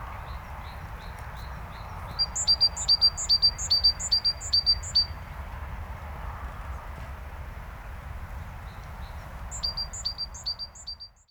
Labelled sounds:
Great Tit (Parus major)
- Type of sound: song